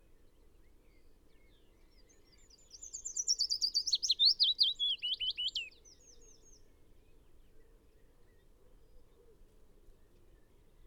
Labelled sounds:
Willow Warbler (Phylloscopus trochilus)
- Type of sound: song
- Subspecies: trochilus
- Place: Ryedale District, (near Weaverthorpe), North Yorkshire, England, United Kingdom
- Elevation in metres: 100
- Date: 2019-05-16 05:24